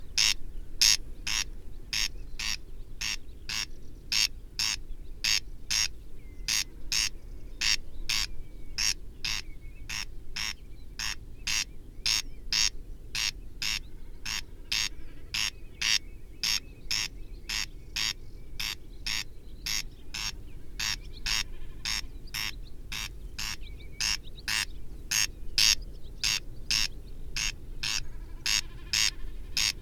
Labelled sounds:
Corn Crake (Crex crex)
- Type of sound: song
- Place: Argyll and Bute, Scotland, United Kingdom
- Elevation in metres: 10
- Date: 2018-05-25 03:40